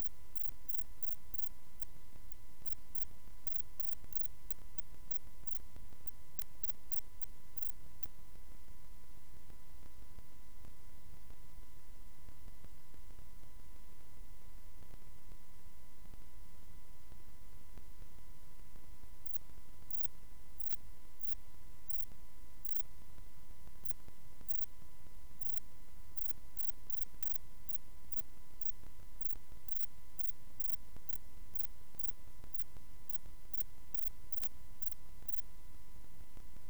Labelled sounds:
Ponel's Bush-cricket (Rhacocleis poneli)
- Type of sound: calling song
- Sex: male
- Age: adult
- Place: Vaucluse, S Cadenet, woodland along Durance, 2013-09-06 loc.1, France
- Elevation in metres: 160
- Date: 2013-09-17 06:03
- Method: studio recording
- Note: male 2, 25°C